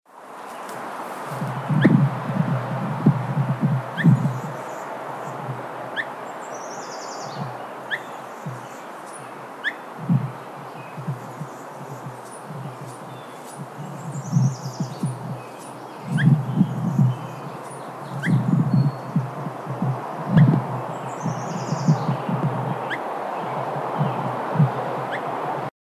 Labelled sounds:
Swainson's Thrush (Catharus ustulatus)
- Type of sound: call
- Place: Camano Island, Island County, Washington, United States
- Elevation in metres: 0
- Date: 2018-05-16 17:00
- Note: in the background are both the Yellow Warbler (seen) and Anna's Hummingbird (scratchy type of sound). There were several Swainson's Thrushes at this location